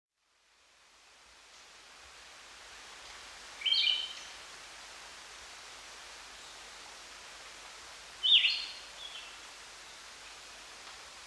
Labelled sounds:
Andean Solitaire (Myadestes ralloides)
- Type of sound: song
- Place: Parque Nacional Yacambú, Lara, Venezuela
- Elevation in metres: 1800